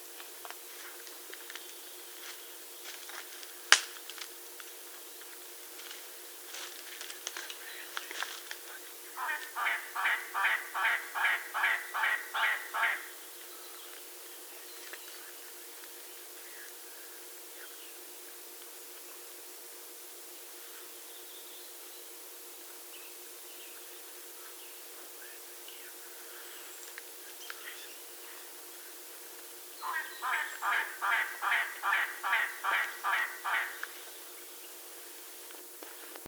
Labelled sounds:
Elegant Trogon (Trogon elegans)
- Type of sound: song